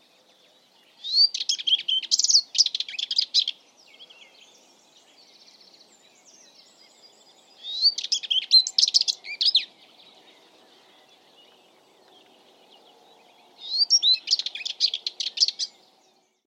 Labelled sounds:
Western Subalpine Warbler (Curruca iberiae)
- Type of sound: song